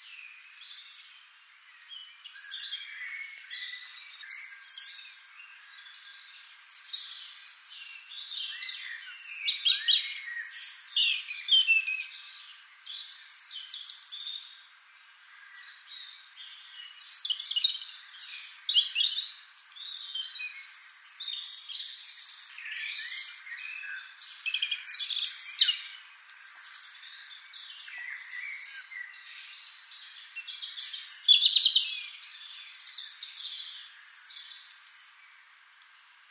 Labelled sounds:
European Robin (Erithacus rubecula)